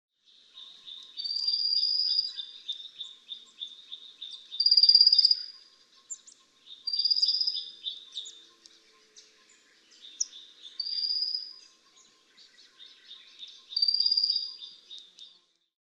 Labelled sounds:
Black Cuckooshrike (Campephaga flava)
- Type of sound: song
- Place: Escarpment road, Northern Province, Zambia
- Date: 2016-09-15 07:30